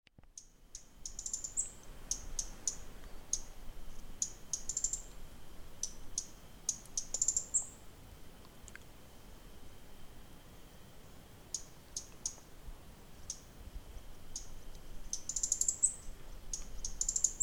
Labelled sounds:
Fire-breasted Flowerpecker (Dicaeum ignipectus)
- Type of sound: song
- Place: Doi Lang, near Upper Army Checkpoint, Thailand
- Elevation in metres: 2000
- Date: 2008-11-16 10:30